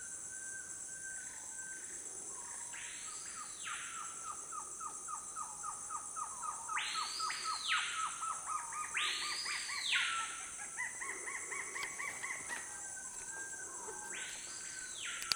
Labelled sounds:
Screaming Piha (Lipaugus vociferans)
- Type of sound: song